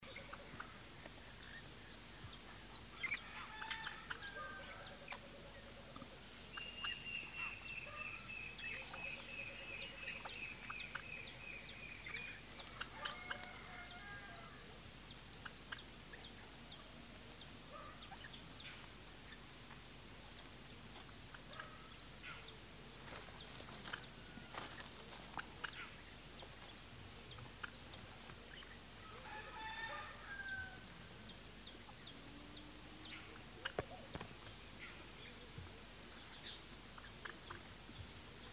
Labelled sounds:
Red-lored Amazon (Amazona autumnalis)
- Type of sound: call
- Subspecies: lilacina
- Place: Santa Elena: Las Balsas, Ecuador
- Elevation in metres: 71
- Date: 2018-04-28 05:58
- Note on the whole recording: flock of 150 birds waking up at roost in thorny patch (Prosopis pallidus) in dry forest